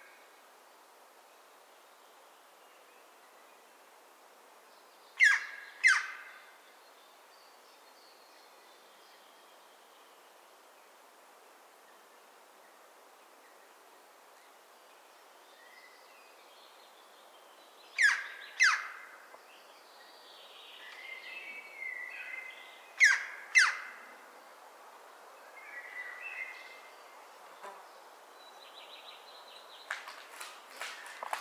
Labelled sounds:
European Green Woodpecker (Picus viridis)
- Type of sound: begging call